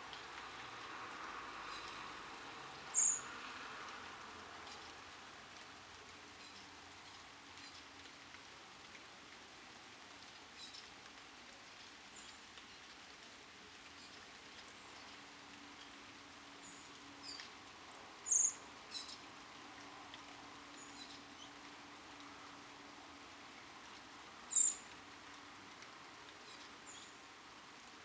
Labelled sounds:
Common Blackbird (Turdus merula)
- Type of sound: call